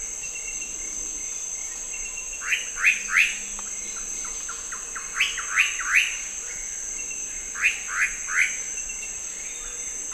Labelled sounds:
Finsch's Rufous Thrush (Stizorhina finschi)
- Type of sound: call
- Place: Ankasa NP Ghana, Ghana
- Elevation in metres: 40
- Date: 2018-02-07 09:00